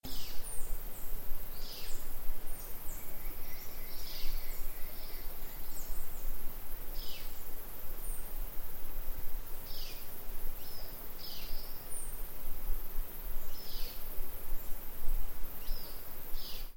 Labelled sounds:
Black-capped Foliage-gleaner (Philydor atricapillus)
- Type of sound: call
- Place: Rio Bonito de Baixo - Nova Friburgo - RJ, Brazil
- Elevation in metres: 850
- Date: 2016-05-08 11:20